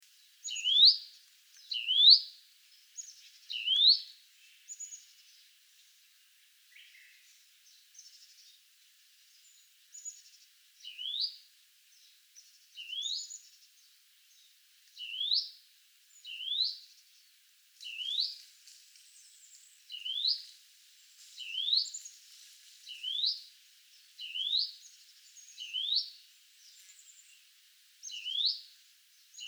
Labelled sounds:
Hutton's Vireo (Vireo huttoni)
- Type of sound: song
- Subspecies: stephensi
- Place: Cave Creek Canyon, Main Fork, Chiricahua Mountains, Cochise County, Arizona, United States
- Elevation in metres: 1600
- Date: 2020-07-10 08:45